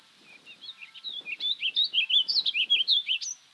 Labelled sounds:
Warbling Vireo (Vireo gilvus)
- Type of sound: song
- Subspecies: gilvus
- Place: Colorado (near Boulder), Boulder County, Colorado, United States
- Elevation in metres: 1600
- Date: 2017-05-14 07:35
- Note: This is one of three (3) Eastern Warbling-Vireos audio-recorded at the site. Compare with XC370391 and XC370392